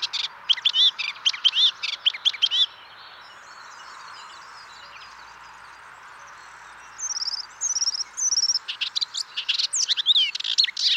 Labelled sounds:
Melodious Warbler (Hippolais polyglotta)
- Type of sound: song